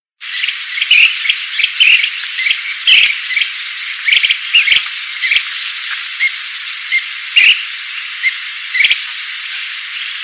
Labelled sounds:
Nutting's Flycatcher (Myiarchus nuttingi)
- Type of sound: call
- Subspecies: inquietus
- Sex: male
- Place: Old pasture s. of Kohen Ranch, Bill Williams River National Wildlife Refuge, La Paz County, Arizona, United States
- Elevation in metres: 160
- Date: 2015-06-09 05:30
- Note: Territorial dispute with Ash-throated Flycatcher. Same individual as XC278007. Amplification, low and high-pass filters used in Audacity